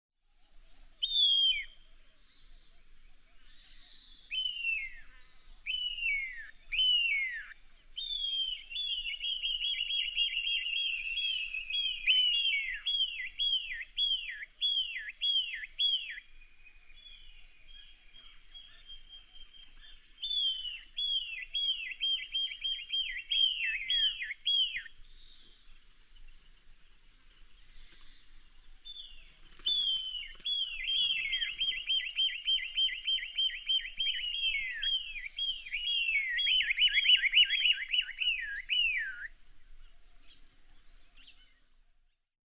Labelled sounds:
Forbes's Plover (Charadrius forbesi)